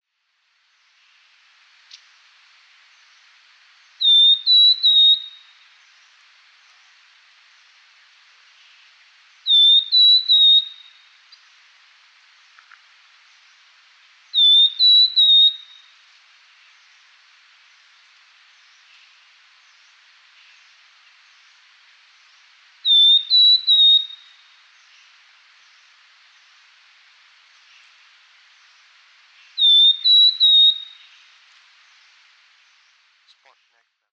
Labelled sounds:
Spot-necked Babbler (Stachyris strialata)
- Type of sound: song
- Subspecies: swinhoei
- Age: adult
- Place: Jianfengling, Hainan, China
- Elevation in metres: 1000
- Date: 2018-12-14 11:00